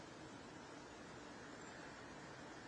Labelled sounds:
European Robin (Erithacus rubecula)
- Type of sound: flight call
- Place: Lekkerkerk, Nederlek, Zuid-Holland, Netherlands
- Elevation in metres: -2
- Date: 2019-09-20 05:13